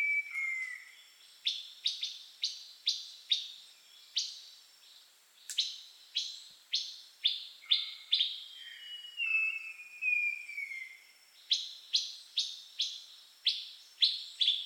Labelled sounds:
Moustached Babbler (Malacopteron magnirostre)
- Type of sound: song